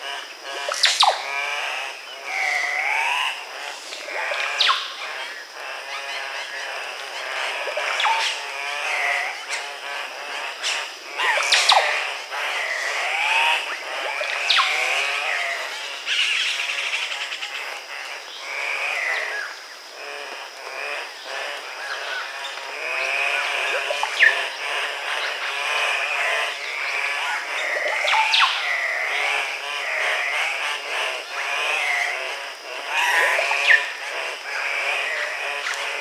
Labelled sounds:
Andean Cock-of-the-rock (Rupicola peruvianus)
- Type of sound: song
- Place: Reserva Natural La Isla Escondida, Orito, Putumayo, Colombia
- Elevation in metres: 850
- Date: 2020-12-18 06:00